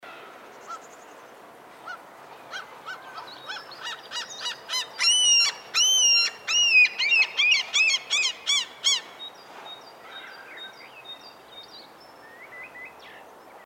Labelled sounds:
Common Gull (Larus canus)
- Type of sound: call
- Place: Castricum, Castricum, Noord-Holland, Netherlands
- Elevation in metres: 0
- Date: 2022-05-14 12:05